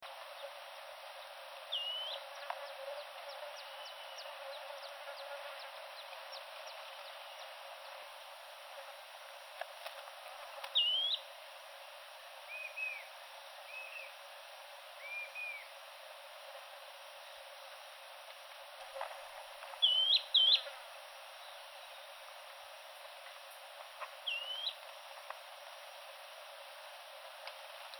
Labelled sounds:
Chico's Tyrannulet (Zimmerius chicomendesi)
- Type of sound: call
- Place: Machadinho d'Oeste, Rondônia, Brazil
- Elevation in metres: 110
- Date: 2014-02-09 16:30